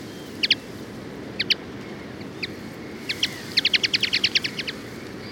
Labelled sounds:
Common Linnet (Linaria cannabina)
- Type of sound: call, flight call
- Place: Arrondissement d'Abbeville (near Saint-Quentin-en-Tourmont), Somme, Hauts-de-France, France
- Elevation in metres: 10
- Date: 2023-04-24 16:00